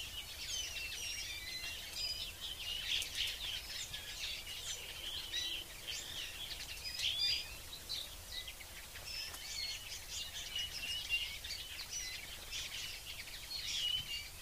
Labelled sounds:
Common Linnet (Linaria cannabina)